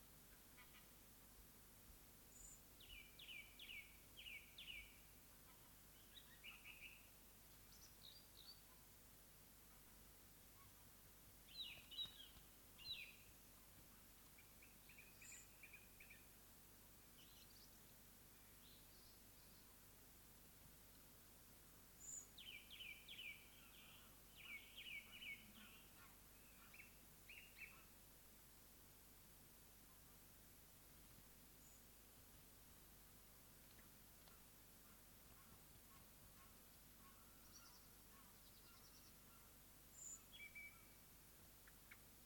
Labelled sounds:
Song Thrush (Turdus philomelos)
- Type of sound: song